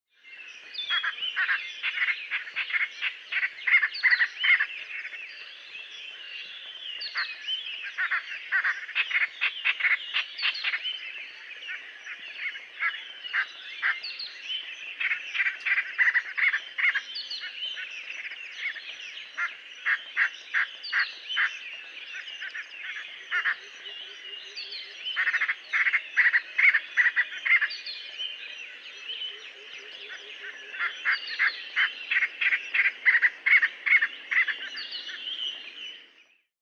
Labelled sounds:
Terrestrial Brownbul (Phyllastrephus terrestris)
- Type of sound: song
- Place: Mutulanganga area, Southern province, Zambia
- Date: 2017-12-05 05:00